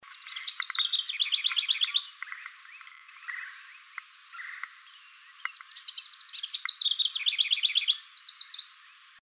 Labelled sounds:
House Wren (Troglodytes aedon)
- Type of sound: song
- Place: Charles Ilsley Park, Oakland County, Michigan, United States
- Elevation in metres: 280
- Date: 2016-05-18 08:30